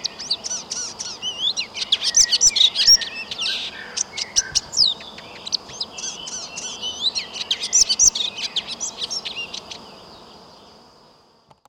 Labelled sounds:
Red-backed Shrike (Lanius collurio)